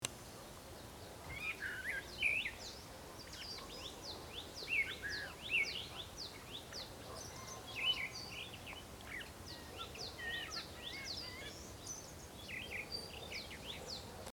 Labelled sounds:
Chinese Thrush (Turdus mupinensis)
- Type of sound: song
- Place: Jinshitan, Dalian, Liaoning, China
- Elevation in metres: 50
- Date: 2014-05-01 14:30